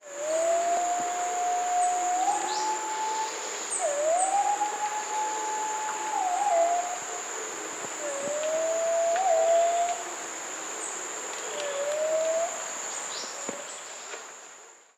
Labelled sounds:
Taiwan Green Pigeon (Treron formosae)
- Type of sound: song
- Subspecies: permagnus
- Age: adult
- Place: Kinsakubaru, Amami-Oshima, Kagoshima Prefecture, Japan
- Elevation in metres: 320
- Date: 2014-08-30 08:30